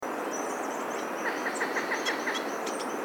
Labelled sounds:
Grass-green Tanager (Chlorornis riefferii)
- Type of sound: call
- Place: Concepcion, Junín, Peru
- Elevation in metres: 2900
- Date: 2013-10-05 16:31
- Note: Always a favorite. Highpass 250Hz, volume up